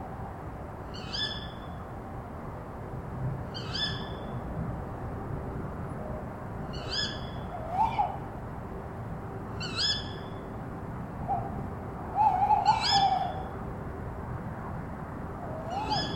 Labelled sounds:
Tawny Owl (Strix aluco)